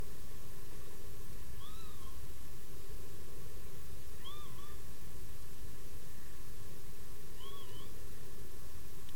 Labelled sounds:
Northern Lapwing (Vanellus vanellus)
- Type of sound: flight call, nocturnal flight call
- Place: Bempton, East Riding of Yorkshire, England, United Kingdom
- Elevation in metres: 70
- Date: 2023-03-04 22:00